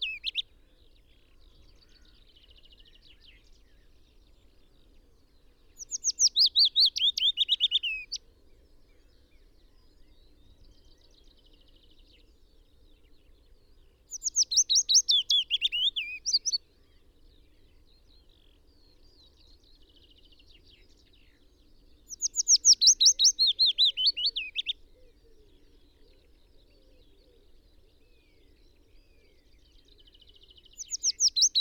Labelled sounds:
Willow Warbler (Phylloscopus trochilus)
- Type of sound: song